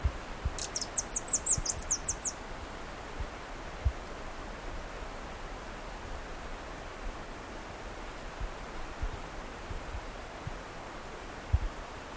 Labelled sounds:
Tyrian Metaltail (Metallura tyrianthina)
- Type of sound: song
- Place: Soatá, Alto Onzaga, Santander, Colombia
- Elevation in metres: 2500
- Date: 2005-10-02 8:13